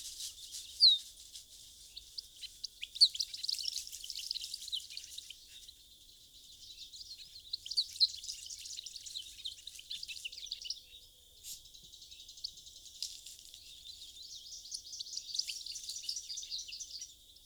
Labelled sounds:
Elegant Euphonia (Chlorophonia elegantissima)
- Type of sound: call, song
- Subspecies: elegantissima
- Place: San Agustín Etla, Oaxaca, Mexico
- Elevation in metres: 1800
- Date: 2020-07-19 09:00
- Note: wildtronics mono amplified Tascam DR05 normalized -10Db, Aufilter